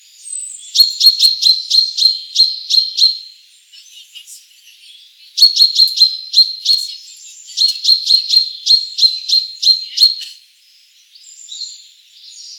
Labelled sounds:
Common Chaffinch (Fringilla coelebs)
- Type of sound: call, multiple "ping" call
- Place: Montferrier-sur-Lez, Hérault, Occitanie, France
- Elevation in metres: 40
- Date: 2017-03-29 07:00